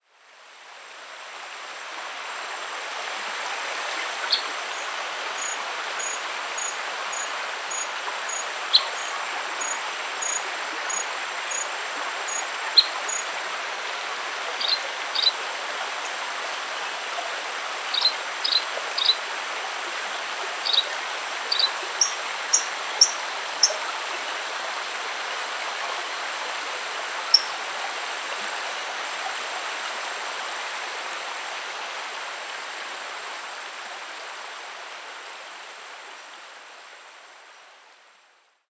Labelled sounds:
Buff-rumped Warbler (Myiothlypis fulvicauda)
- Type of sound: call
- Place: Reserva Natural Cañon del Río Claro “ El Refugio”, Antioquia, Colombia
- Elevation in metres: 350
- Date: 2012-09-09 08:00
- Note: Llamado de contacto, muy suave, emitido por un ave en el suelo a baja volumen, al momento llego otro individuo y se movieron juntos.Reference:OHM100_0217